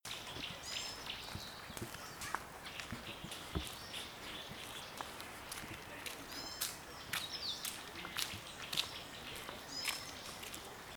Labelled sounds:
Grey-backed Camaroptera (Camaroptera brevicaudata)
- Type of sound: song
- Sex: male
- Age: adult
- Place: Yaounde, Bastos, near to WWF headquarters, Cameroon
- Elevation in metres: 800
- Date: 2019-02-28 07:00
- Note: Same male as XC530127, but three minutes later